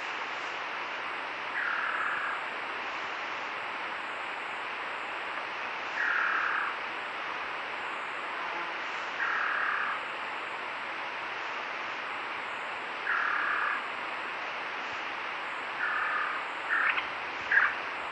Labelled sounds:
Black-throated Trogon (Trogon rufus)